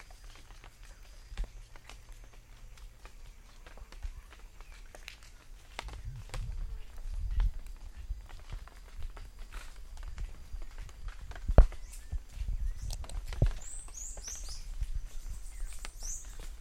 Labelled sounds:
Ochre-lored Flatbill (Tolmomyias flaviventris)